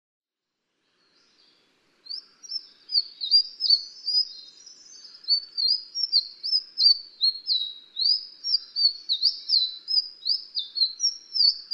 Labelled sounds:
Indigo Flycatcher (Eumyias indigo)
- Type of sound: song
- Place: Mount Kinabalu lower slopes, Sabah, Borneo, Malaysia
- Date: 2017-02-03 08:00